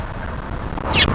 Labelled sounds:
Tibetan Snowfinch (Montifringilla henrici)
- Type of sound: call
- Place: Hainan, Qinghai, China
- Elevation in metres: 4300
- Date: 2014-07-06 08:00
- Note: single call note from a close bird